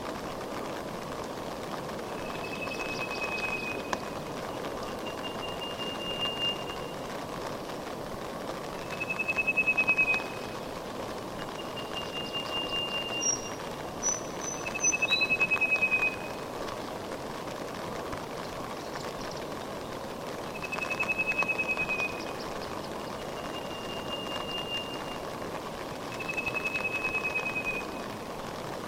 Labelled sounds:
Papuan Treecreeper (Cormobates placens)
- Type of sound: duet